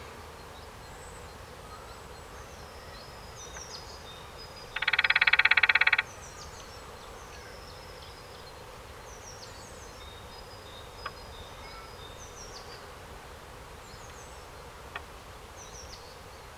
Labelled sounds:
Lesser Spotted Woodpecker (Dryobates minor)
- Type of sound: drumming